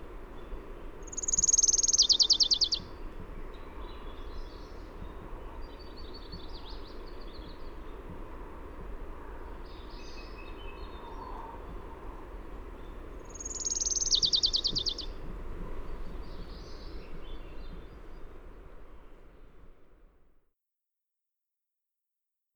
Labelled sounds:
Orange-crowned Warbler (Leiothlypis celata)
- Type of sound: song